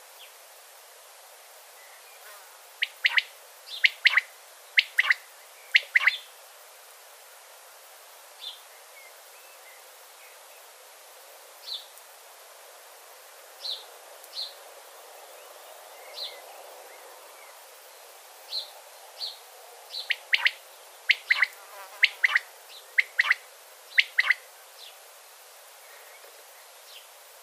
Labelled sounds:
Common Quail (Coturnix coturnix)
- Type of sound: song